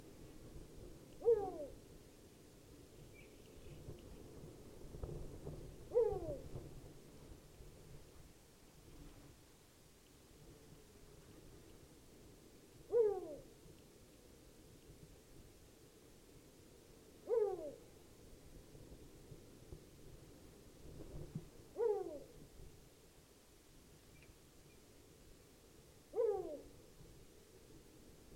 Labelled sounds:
Pharaoh Eagle-Owl (Bubo ascalaphus)
- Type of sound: song
- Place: Tata, Souss Massa, Morocco
- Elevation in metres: 500
- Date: 2019-02-02 19:20